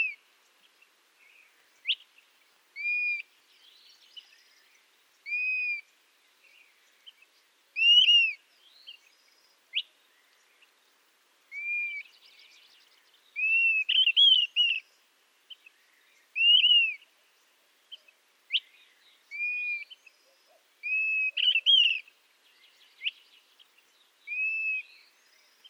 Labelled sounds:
Dusky-capped Flycatcher (Myiarchus tuberculifer)
- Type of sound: dawn song